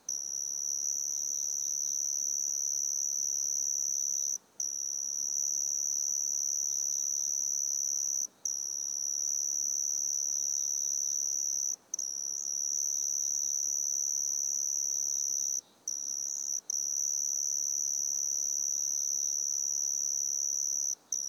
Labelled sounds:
Polionemobius taprobanense
- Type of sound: calling song